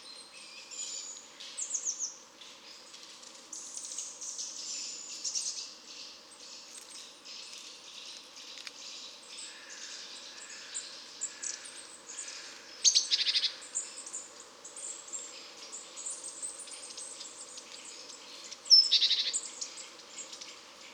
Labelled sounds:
Great Tit (Parus major)
- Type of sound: call